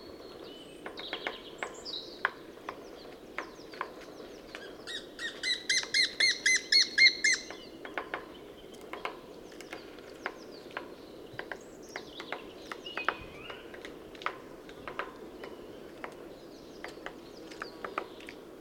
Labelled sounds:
Lesser Spotted Woodpecker (Dryobates minor)